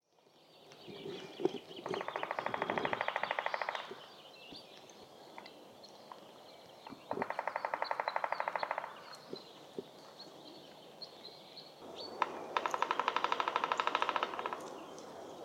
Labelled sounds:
Eurasian Three-toed Woodpecker (Picoides tridactylus)
- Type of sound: drumming
- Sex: male
- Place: Snöan, Sweden
- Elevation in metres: 3
- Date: 2021-05-29 08:30
- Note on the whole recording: Pecking and drumming in an old pine tree